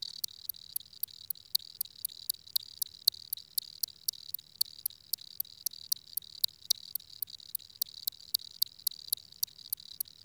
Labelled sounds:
Field Cricket (Gryllus campestris)
- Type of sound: courtship song